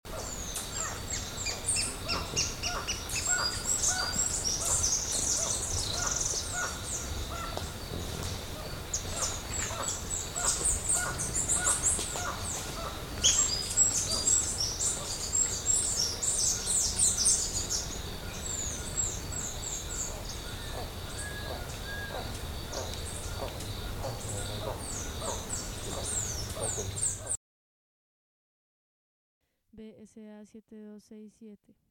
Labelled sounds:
Crimson-rumped Toucanet (Aulacorhynchus haematopygus)
- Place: Reserva Bremen, bosque entresacado y secundarios, Colombia
- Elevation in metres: 1750
- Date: 2001-08-19